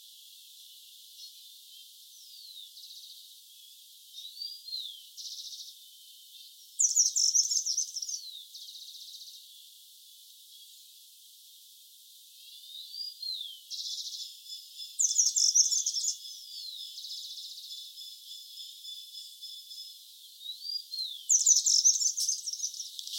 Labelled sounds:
Rusty Flowerpiercer (Diglossa sittoides)
- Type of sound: call